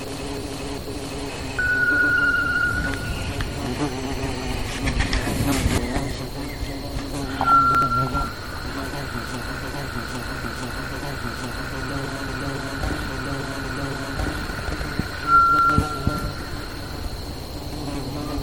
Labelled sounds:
Solitary Tinamou (Tinamus solitarius)
- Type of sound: call, song
- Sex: female, male
- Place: Altamiro de Moura Pacheco State Park, Goianápolis, State of Goiás, Brazil
- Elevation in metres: 800
- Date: 2023-06-16 18:00
- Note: -16.5434, -49.1361 - Quase no início da noite - Durante a procura de um registro do bacurau-ocelado ( Nyctiphrynus ocellatus) expontaneamente macho e fêmea vocalizou dentro das profundas e intransponíveis grotas das serras do parque. Em 08 de março de 2007, antes da barragem do ribeirão João Leite fechar suas comportas, esta espécie foi registrada chocando seus ovos no norte do parque, margem direita do João Leite